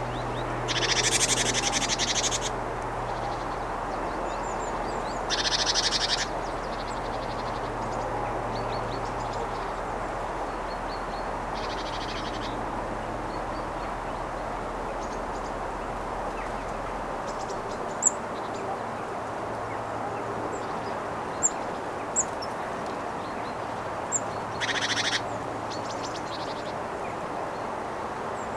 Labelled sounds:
Great Tit (Parus major)
- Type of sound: alarm call